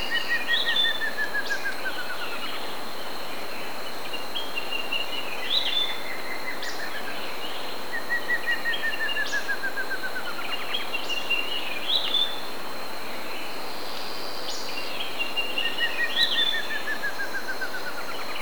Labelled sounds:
Plain Antvireo (Dysithamnus mentalis)
- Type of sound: song